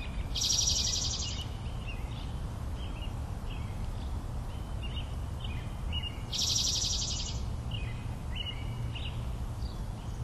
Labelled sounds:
Spotted Towhee (Pipilo maculatus)
- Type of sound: song